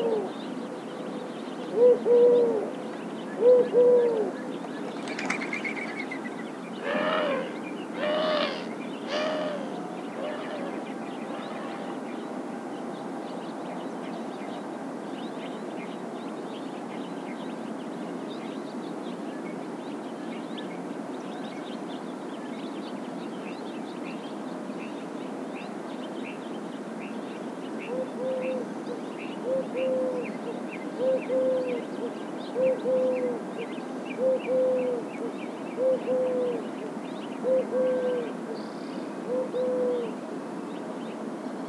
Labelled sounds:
Eurasian Collared Dove (Streptopelia decaocto)